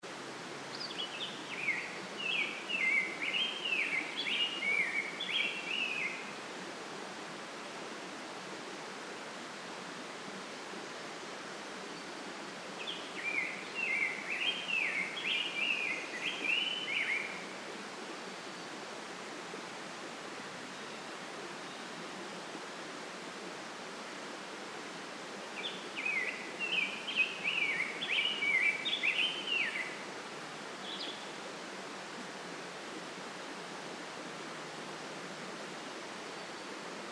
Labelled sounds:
Rose-breasted Grosbeak (Pheucticus ludovicianus)
- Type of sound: song
- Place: Richford, Tioga County, New York, United States
- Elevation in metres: 550
- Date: 2020-05-30 07:30